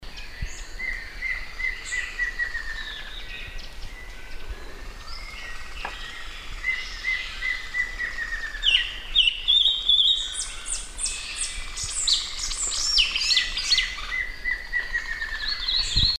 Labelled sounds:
Plain Antvireo (Dysithamnus mentalis)
- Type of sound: song
- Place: Brazil São Luiz do Paraitinga, São Paulo, Brazil
- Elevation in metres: 1000
- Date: 2011-11-04 09:00